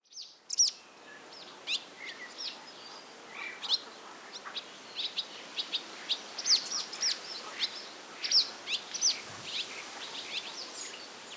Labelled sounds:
Barn Swallow (Hirundo rustica)
- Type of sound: flight call
- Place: Gmina Krzemieniewo (near Bojanice), leszczyński, Wielkopolskie, Poland
- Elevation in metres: 100
- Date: 2021-08-12 12:51